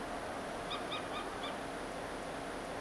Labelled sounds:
Common Moorhen (Gallinula chloropus)
- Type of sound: NFC, Nocturnal Flight Call, flight call
- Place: Rochefort, Charente-Maritime, Nouvelle-Aquitaine, France
- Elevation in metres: 0
- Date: 2019-05-02 03:00
- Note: NFC, Nocturnal Migration, Night Flight Call